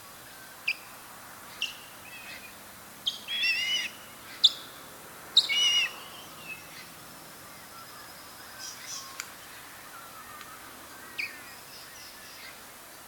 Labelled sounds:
Eastern Osprey (Pandion cristatus)
- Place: Bribie Island (near Woorim), Moreton Bay Region, Queensland, Australia
- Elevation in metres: 10
- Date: 2021-07-06 07:00